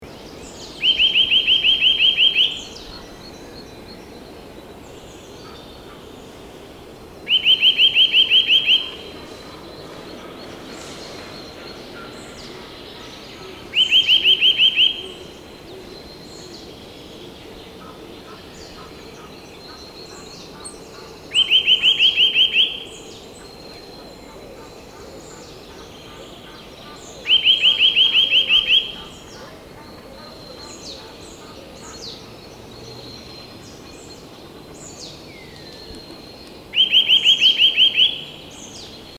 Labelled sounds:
Eurasian Nuthatch (Sitta europaea)
- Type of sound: song
- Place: Posterholt, Limburg, Netherlands
- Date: 2009-03-22